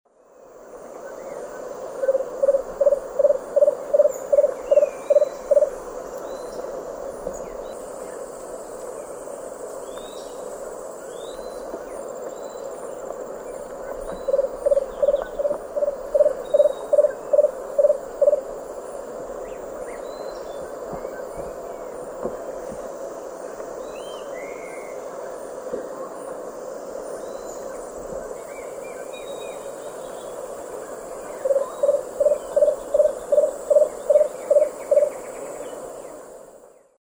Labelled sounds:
Lemon-throated Barbet (Eubucco richardsoni)
- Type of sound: song
- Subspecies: richardsoni
- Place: Sucumbíos: 'La Selva Jungle Lodge', n bank Río Napo, Ecuador
- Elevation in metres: 220